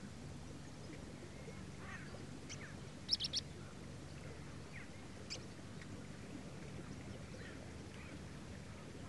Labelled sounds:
Meadow Pipit (Anthus pratensis)
- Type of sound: flight call
- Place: Derrynafinnia, County Cork, Ireland
- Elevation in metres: 0
- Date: 2022-09-28 07:30